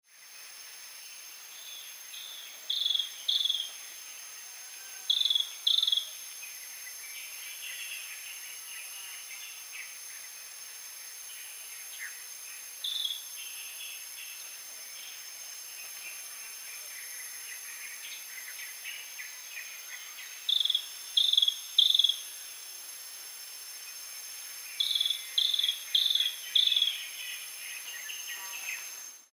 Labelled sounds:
Mountain Masked Apalis (Apalis personata)
- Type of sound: song
- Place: School Trail, Ruhija, Bwindi Impenetrable Forest, Uganda
- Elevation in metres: 2300
- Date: 2015-02-26 16:04
- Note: Habitat: disturbed montane forest, plantation